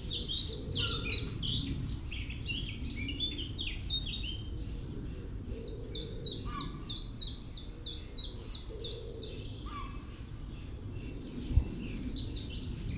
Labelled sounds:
Common Chiffchaff (Phylloscopus collybita)
- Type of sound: song